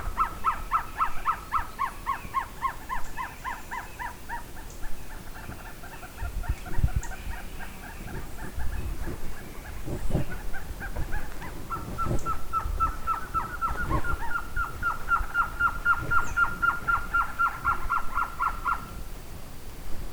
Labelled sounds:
Blue-crowned Trogon (Trogon curucui)
- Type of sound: song